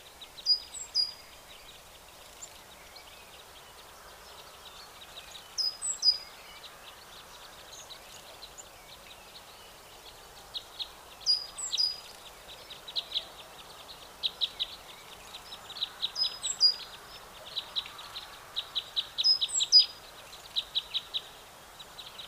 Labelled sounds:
Great Tit (Parus major)
- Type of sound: call